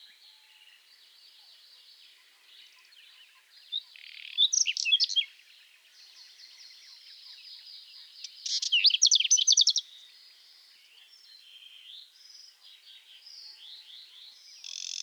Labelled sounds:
Whinchat (Saxicola rubetra)
- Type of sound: song